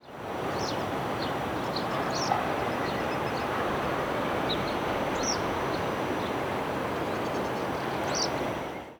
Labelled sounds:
Western Yellow Wagtail (Motacilla flava)
- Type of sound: call
- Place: Salinas da Ribeira do Almargem, Tavira, Faro, Portugal
- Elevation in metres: 0
- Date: 2022-07-31 07:44